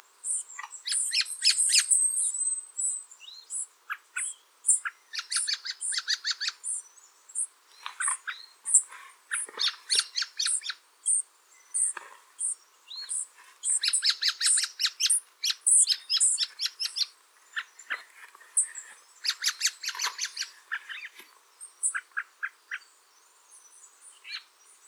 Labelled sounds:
Great Thrush (Turdus fuscater)
- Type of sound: call, subsong
- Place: Chuspipata, La Paz, Bolivia
- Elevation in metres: 3000
- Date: 2023-12-18 06:50